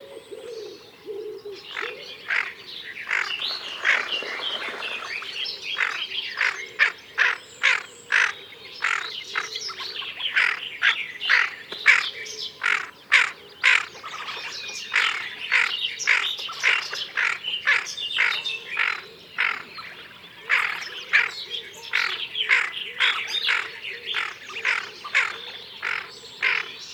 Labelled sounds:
Tufted Duck (Aythya fuligula)
- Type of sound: call
- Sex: female, male
- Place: Northumberland, England, United Kingdom
- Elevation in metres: 190
- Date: 1995-05-21 07:00
- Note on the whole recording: courtship